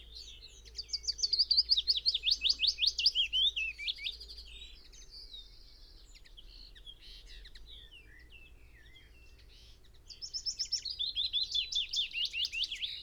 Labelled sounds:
Willow Warbler (Phylloscopus trochilus)
- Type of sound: song